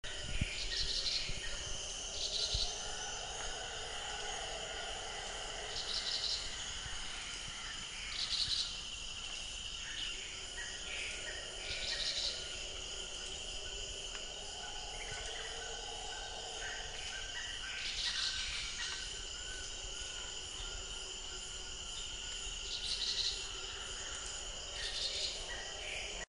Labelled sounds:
Golden-sided Euphonia (Euphonia cayennensis)
- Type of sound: call
- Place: Portel, state of Pará., Brazil
- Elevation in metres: 70
- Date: 2007-02-14 16:00
- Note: Re-identified as E. cayennensis based on location. land forest, in canopy